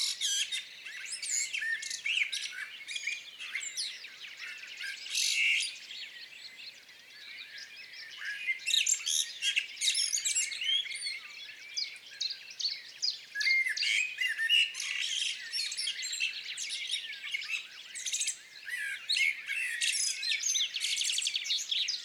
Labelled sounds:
Common Blackbird (Turdus merula)
- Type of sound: song